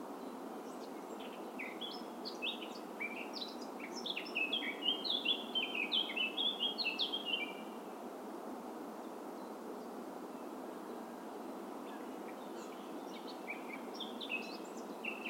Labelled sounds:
Eurasian Blackcap (Sylvia atricapilla)
- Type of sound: song